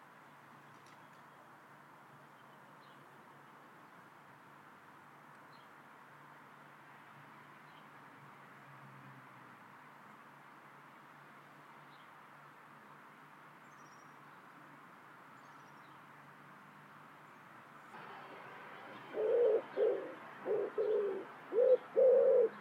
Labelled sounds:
Common Wood Pigeon (Columba palumbus)
- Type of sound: song